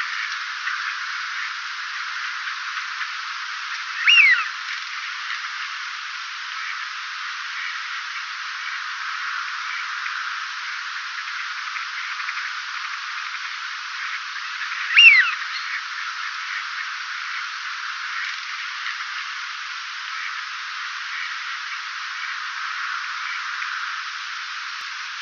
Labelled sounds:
Eurasian Wigeon (Mareca penelope)
- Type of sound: call